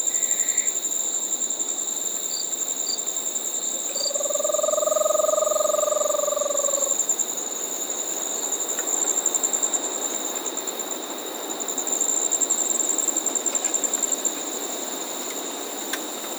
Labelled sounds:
Eastern Screech Owl (Megascops asio)
- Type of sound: song